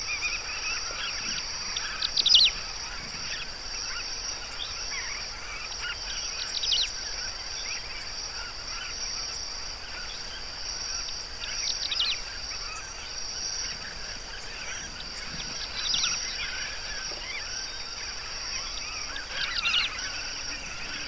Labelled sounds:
Wedge-tailed Grass Finch (Emberizoides herbicola)
- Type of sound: song
- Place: Gran Sabana southern side, Bolivar 800 -, Venezuela
- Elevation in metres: 1000
- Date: 2002-07-28 07:00